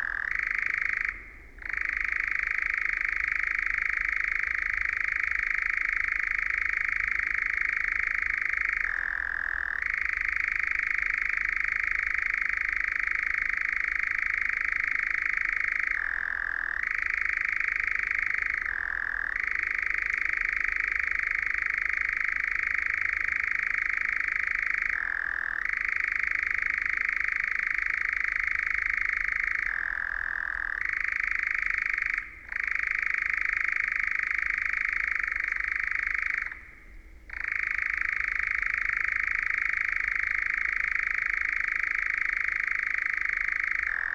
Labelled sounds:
European Nightjar (Caprimulgus europaeus)
- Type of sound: song